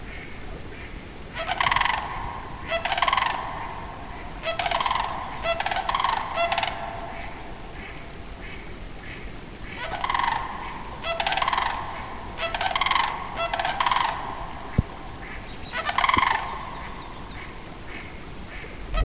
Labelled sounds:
Sandhill Crane (Antigone canadensis)
- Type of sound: call